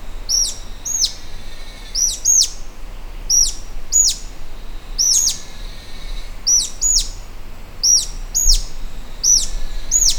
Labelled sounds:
Grey-bellied Spinetail (Synallaxis cinerascens)